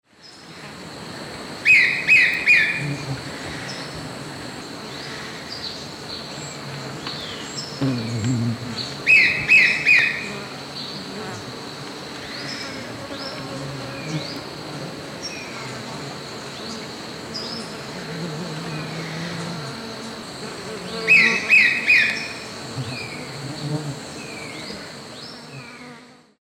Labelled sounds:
Brownish Twistwing (Cnipodectes subbrunneus)
- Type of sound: call
- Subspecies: minor
- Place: Pastaza: Churunalpi, 5 km N Canelos, Ecuador
- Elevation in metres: 600
- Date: 1996-09-10 10:00